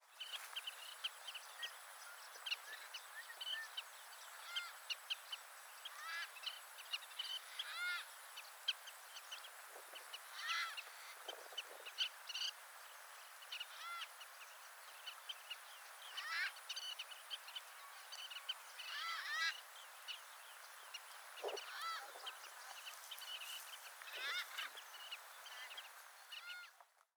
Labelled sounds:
Oriental Pratincole (Glareola maldivarum)
- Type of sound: flight call
- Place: Sambuor Meas (near Phnom Penh), Moukh Kampoul, Phnom Penh, Cambodia
- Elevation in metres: 10
- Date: 2022-10-01 17:30
- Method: in the hand